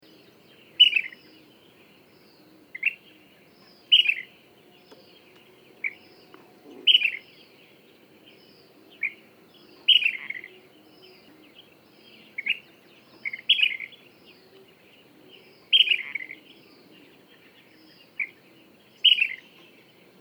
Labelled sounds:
Ash-throated Flycatcher (Myiarchus cinerascens)
- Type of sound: song
- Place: Deer Creek Hills (near Sloughhouse), Sacramento County, California, United States
- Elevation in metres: 60
- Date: 2017-05-04 05:34
- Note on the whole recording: Classic 'dawn' song. MIGHT have been the same bird giving calls in other ATFL recording from this day (this one about a half hour BEFORE the other). They REALLY stop singing past dawn